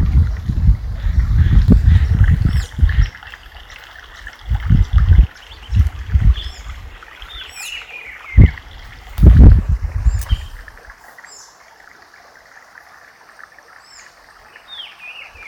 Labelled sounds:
Rufous-browed Peppershrike (Cyclarhis gujanensis)
- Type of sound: song